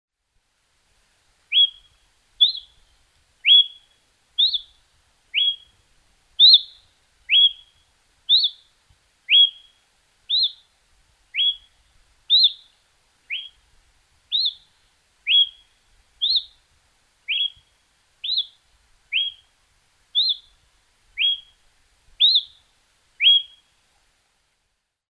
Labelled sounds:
White-bridled Finch (Melanodera melanodera)
- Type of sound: song
- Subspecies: princetoniana
- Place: Estancia 25 de Mayo (fondo), El Calafate, Santa Cruz, Argentina
- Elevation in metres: 25
- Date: 2008-12-19